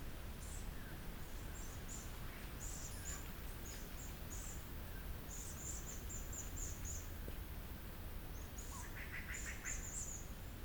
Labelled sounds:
Checker-throated Stipplethroat (Epinecrophylla fulviventris)
- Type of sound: begging call